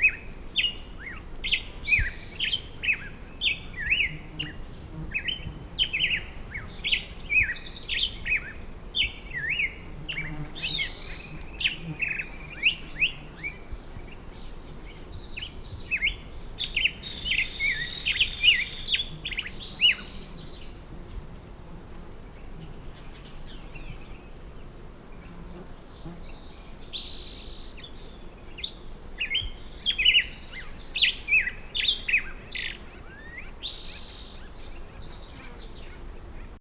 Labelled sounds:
Black-headed Grosbeak (Pheucticus melanocephalus)
- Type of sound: song